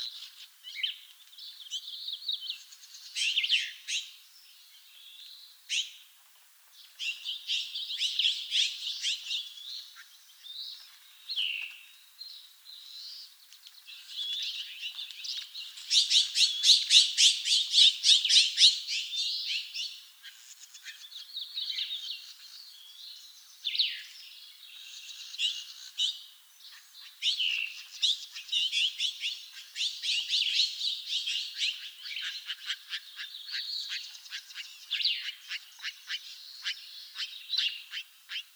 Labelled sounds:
Mexican Jay (Aphelocoma wollweberi)
- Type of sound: call